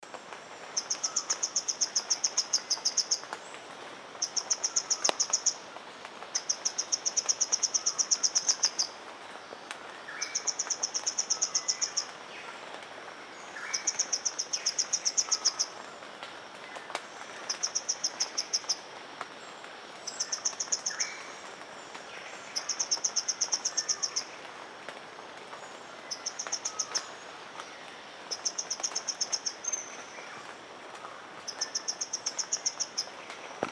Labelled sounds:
Loveridge's Sunbird (Cinnyris loveridgei)
- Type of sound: call
- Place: Uluguru Mts., Tanzania
- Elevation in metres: 1600
- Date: 2017-11-13 08:30